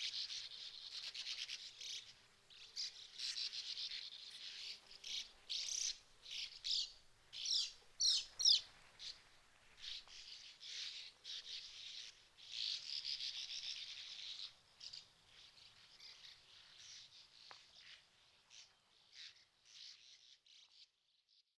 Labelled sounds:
Sand Martin (Riparia riparia)
- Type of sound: call